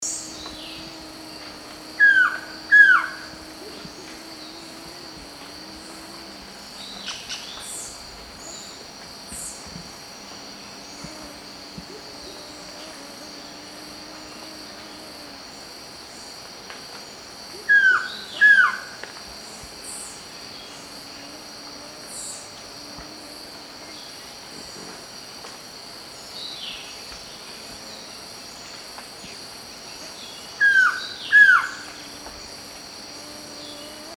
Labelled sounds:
Collared Trogon (Trogon collaris)
- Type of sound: song
- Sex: male
- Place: Wilson Botanical Garden, Las Cruces, Puntaneras, Costa Rica
- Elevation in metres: 1200
- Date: 2019-07-26 08:30